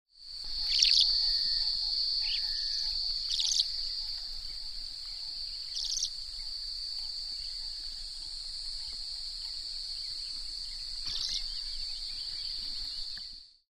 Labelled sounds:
Sun Lark (Galerida modesta)
- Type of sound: call
- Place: Mole National Park, Ghana
- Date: 2022-03-18 10:00